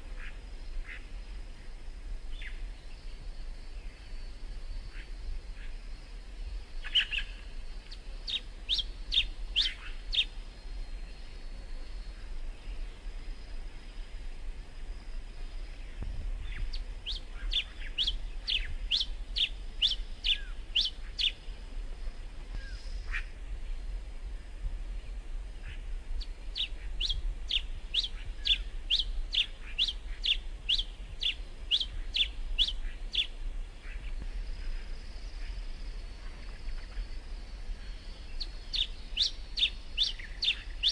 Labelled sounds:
Red Pileated Finch (Coryphospingus cucullatus)
- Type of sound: song